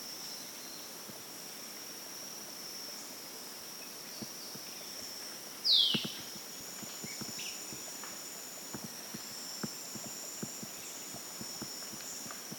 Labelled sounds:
Fulvous Shrike-Tanager (Lanio fulvus)
- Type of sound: call